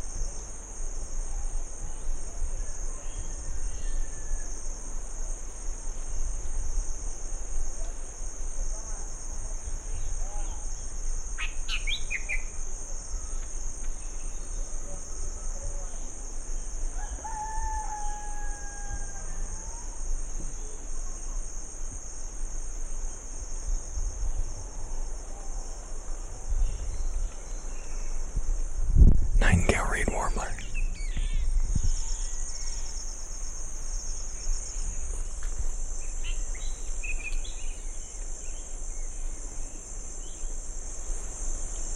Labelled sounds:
Carolinian Reed Warbler (Acrocephalus syrinx)
- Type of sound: song